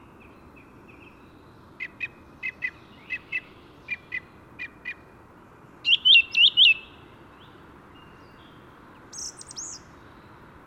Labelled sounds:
Song Thrush (Turdus philomelos)
- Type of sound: song